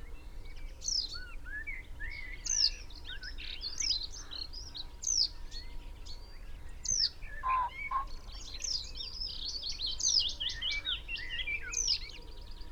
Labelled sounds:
Western Yellow Wagtail (Motacilla flava)